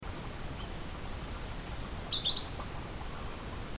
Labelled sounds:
Choco Vireo (Vireo masteri)
- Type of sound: call
- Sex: male
- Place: Cristal, Esmeraldas, Ecuador
- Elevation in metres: 1500
- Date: 2010-05-27 8:00
- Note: single song